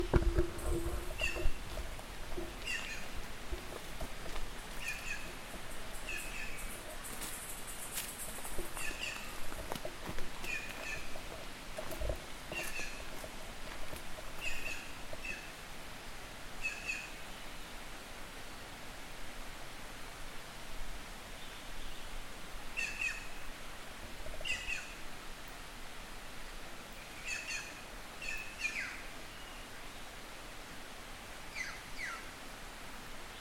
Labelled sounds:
Black-chested Jay (Cyanocorax affinis)
- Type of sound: call
- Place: Distracción, La Guajira, Colombia
- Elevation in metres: 500
- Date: 2016-07-02 09:00
- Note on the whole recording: Three individuals were seen and heard foraging at canopy in dry forest. Recordig distance was 10 meters